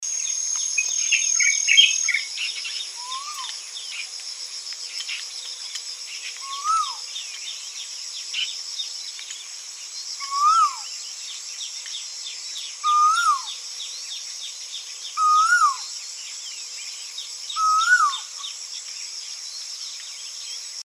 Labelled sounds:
Asian Koel (Eudynamys scolopaceus)
- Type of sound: song
- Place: Maipo, Hong Kong, China
- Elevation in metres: 0
- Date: 2017-06-23 06:00